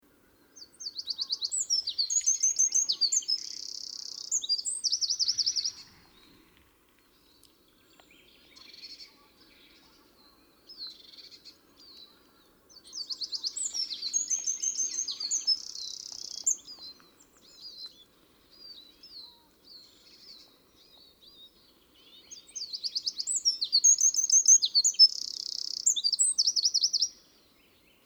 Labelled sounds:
Eurasian Wren (Troglodytes troglodytes)
- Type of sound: song
- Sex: male
- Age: adult
- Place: Stange, Hedmark, Norway
- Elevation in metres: 150
- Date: 2020-03-31 14:48